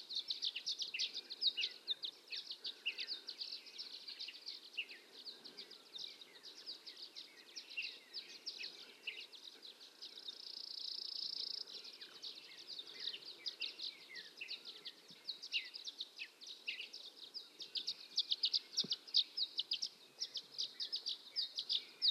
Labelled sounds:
Violet-green Swallow (Tachycineta thalassina)
- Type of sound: dawn song